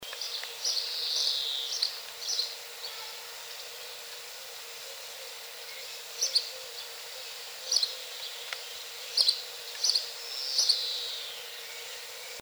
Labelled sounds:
European Greenfinch (Chloris chloris)
- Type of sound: call
- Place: Lauffen am Neckar, Germany
- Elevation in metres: 180
- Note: Natural vocalizations of male in suburban neighborhood. Recorded with inferior equipment